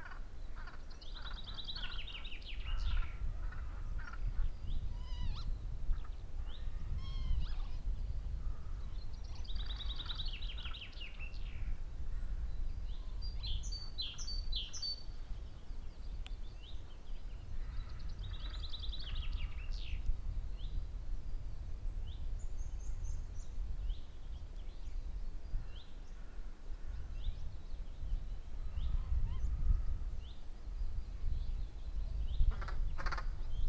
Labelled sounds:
Hooded Crow (Corvus cornix)
- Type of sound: alarm call